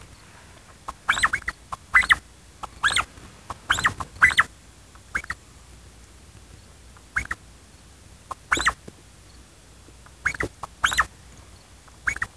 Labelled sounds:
Lichtenstein's Sandgrouse (Pterocles lichtensteinii)
- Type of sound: call
- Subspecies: lichtensteinii
- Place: Ayn Hamran, Dhofar, Oman
- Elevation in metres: 50
- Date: 2016-02-25 18:56
- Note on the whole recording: Contact calls of several birds (part of a flock of 14) visiting some small pools at dusk for a drink